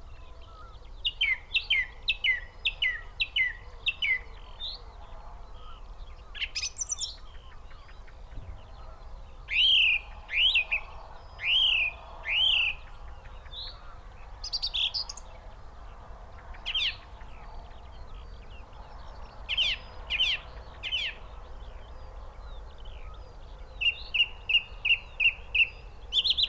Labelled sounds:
Song Thrush (Turdus philomelos)
- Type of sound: song